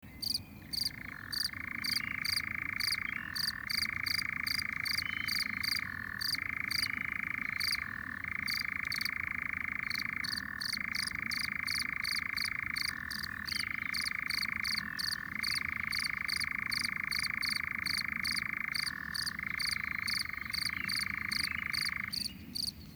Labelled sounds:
European Nightjar (Caprimulgus europaeus)
- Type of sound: song
- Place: Forêt Domaniale des Trois Pignons (near Milly-la-Forêt), Essonne, Île-de-France, France
- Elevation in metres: 110
- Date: 1993-06-07 22:30